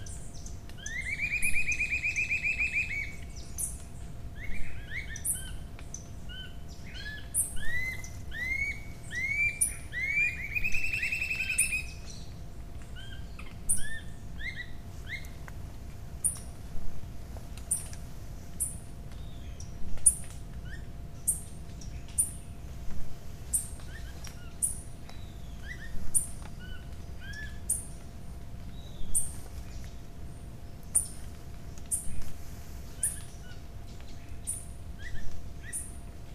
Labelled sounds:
Grey-hooded Attila (Attila rufus)
- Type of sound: song